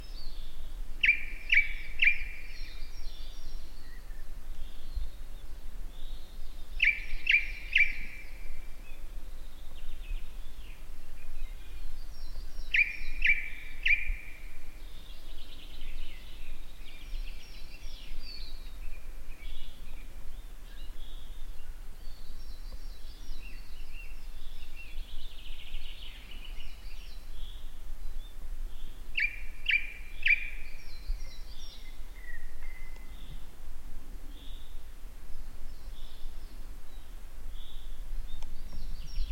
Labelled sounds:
Ring Ouzel (Turdus torquatus)
- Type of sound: song
- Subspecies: alpestris
- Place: Gmina Komańcza, sanocki, Województwo podkarpackie, Poland
- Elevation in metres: 650
- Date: 2018-04-27 15:20
- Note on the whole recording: on the top of dead fir